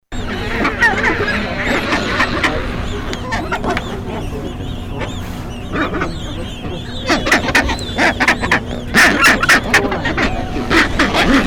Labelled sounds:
Chinstrap Penguin (Pygoscelis antarcticus)
- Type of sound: begging call, song
- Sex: female, male
- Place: Brown Bluff, Antarctica
- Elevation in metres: 500
- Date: 2005-01-15 16:00
- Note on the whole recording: There was a dead chick in front of one of the penguin and an Antarctic Skua was trying to get it. So the parent grieved and refused to let the chick to be picked by the Skua. It had a sound which sounded like human grieving. You can hear it at around 30 and 40 sec. I spent long time there. The parent would move its head like a cobra and grieve. And Skua waited patiently in front of it